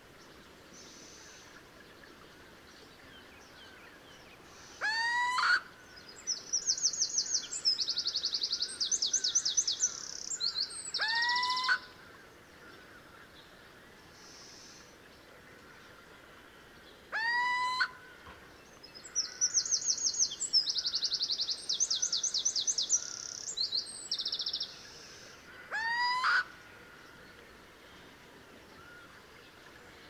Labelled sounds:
Little Owl (Athene noctua)